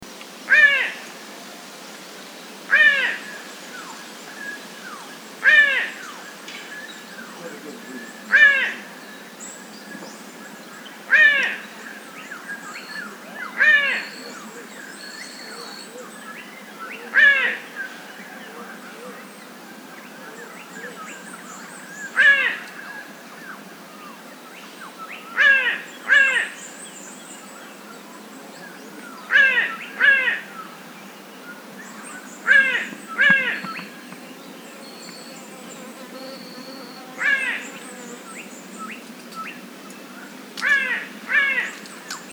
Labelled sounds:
Flores Crow (Corvus florensis)
- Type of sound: call
- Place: Kisol, Flores, Indonesia
- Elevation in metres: 160
- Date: 2012-08-13 09:45
- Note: Possibly the same bird as on XC121484, or more likely a companion of that bird and the same bird as XC121485. In good forest with agriculture encroaching